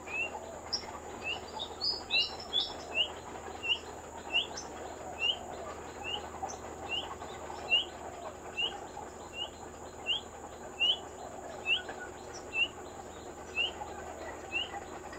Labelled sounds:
Black-winged Kite (Elanus caeruleus)
- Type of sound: call
- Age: adult
- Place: Kranji Marshes, Singapore
- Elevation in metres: 10
- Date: 2021-08-28 10:30